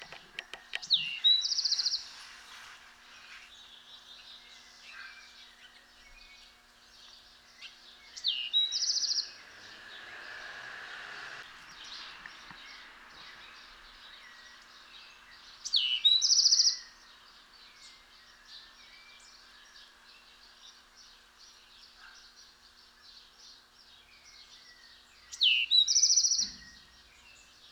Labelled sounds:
Bewick's Wren (Thryomanes bewickii)
- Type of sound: song
- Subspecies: mexicanus
- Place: Mx, Distrito Federal, Lomas de Bezares, Calle Colina, Mexico
- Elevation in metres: 2400
- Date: 2019-06-09 11:00